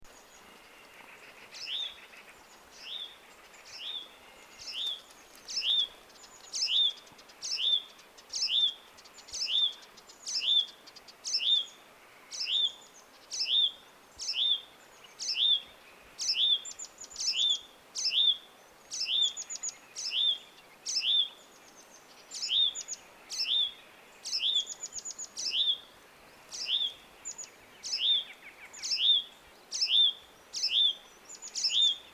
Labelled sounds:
Hutton's Vireo (Vireo huttoni)
- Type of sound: song
- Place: Prescott National Forest (near Mayer), Yavapai County, Arizona, United States
- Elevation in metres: 1800
- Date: 2014-03-16 09:30
- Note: Singing from Doug-fir in mixed conifer forest